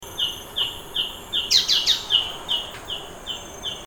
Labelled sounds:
Choco Tapaculo (Scytalopus chocoensis)
- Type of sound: call
- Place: Trail to the Rio Mira 4 km. west of Alto Tambo, Esmeraldas, Ecuador
- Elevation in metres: 650
- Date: 2011-07-30 09:50
- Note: response to playback; song from another individual in the background